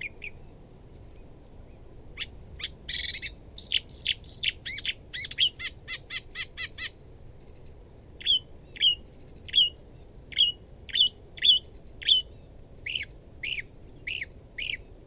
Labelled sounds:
Marsh Warbler (Acrocephalus palustris)
- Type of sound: song